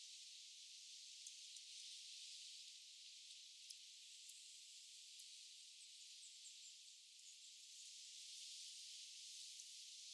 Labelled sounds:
Savannah Sparrow (Passerculus sandwichensis)